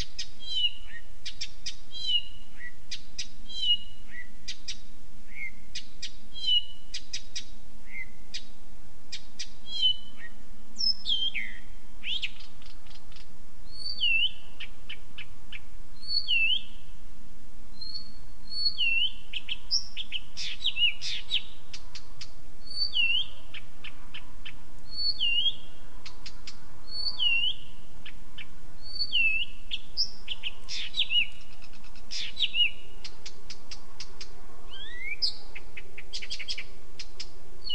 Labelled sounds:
Blyth's Reed Warbler (Acrocephalus dumetorum)
- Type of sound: song